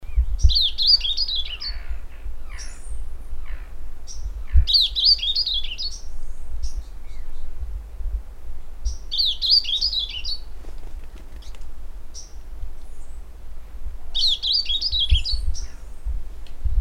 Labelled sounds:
Blackish-blue Seedeater (Amaurospiza moesta)
- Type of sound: song
- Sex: male
- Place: Parque Estadual da Serra do Tabuleiro, São Bonifácio, Santa Catarina, Brazil
- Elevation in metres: 900
- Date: 2016-09-07 08:35